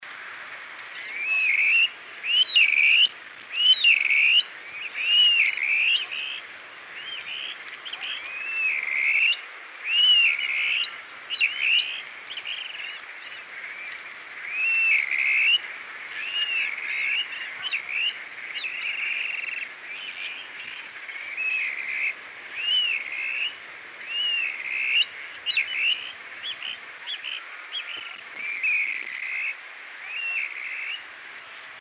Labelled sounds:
Plumbeous Rail (Pardirallus sanguinolentus)
- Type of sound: duet
- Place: Río Pudeyi, Isla Grande de Chiloé, Ancud, Llanquihue, Los Lagos, Chile
- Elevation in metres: 4
- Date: 2020-02-29 20:35
- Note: DCB 803-17